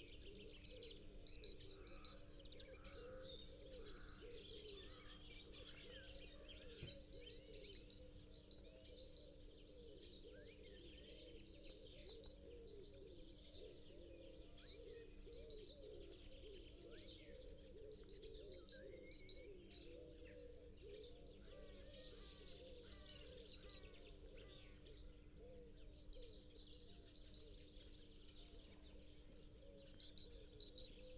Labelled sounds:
Great Tit (Parus major)
- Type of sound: call